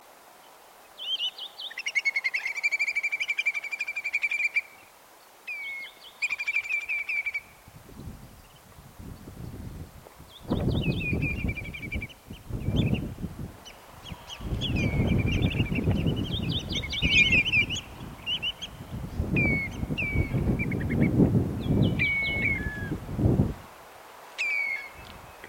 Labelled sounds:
Eurasian Whimbrel (Numenius phaeopus)
- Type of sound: call
- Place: Olio River, Kupang Bay, West Timor, Indonesia
- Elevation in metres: 8
- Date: 2012-08-15 07:00